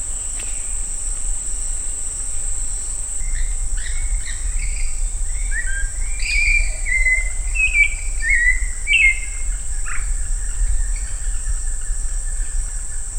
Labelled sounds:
Hauxwell's Thrush (Turdus hauxwelli)
- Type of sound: song